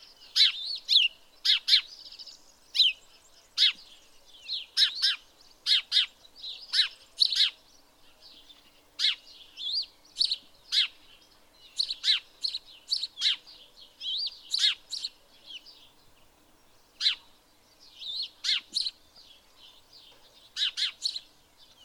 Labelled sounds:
House Sparrow (Passer domesticus)